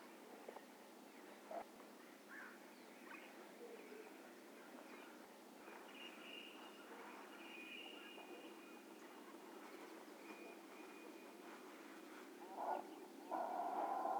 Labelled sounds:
Western Grebe (Aechmophorus occidentalis)
- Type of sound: song